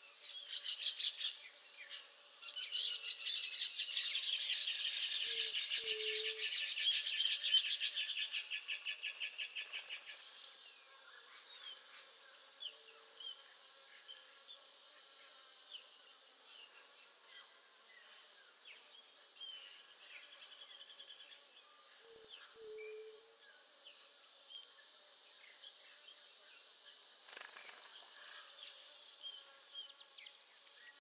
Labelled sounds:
White-throated Kingbird (Tyrannus albogularis)
- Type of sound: call